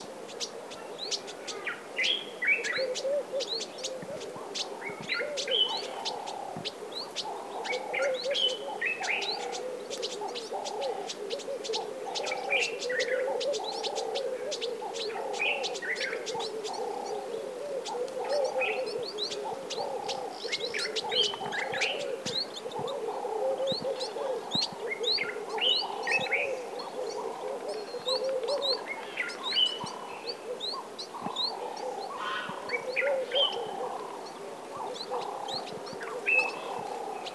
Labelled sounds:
Red-billed Firefinch (Lagonosticta senegala)
- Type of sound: song
- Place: Klerksdorp (near Orkney), Southern DC, North West, South Africa
- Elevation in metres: 1300
- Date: 2018-05-08 16:30
- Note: Sound amplified. In thick riverine bush. Family of at least five birds. Males, Females, immatures